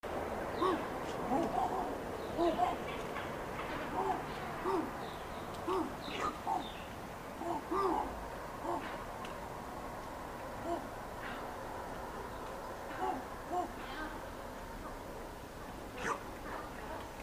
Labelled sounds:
Northern Bald Ibis (Geronticus eremita)
- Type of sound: call
- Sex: female, male
- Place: frontera, cádiz, andalucía, Spain
- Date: 2017-03-01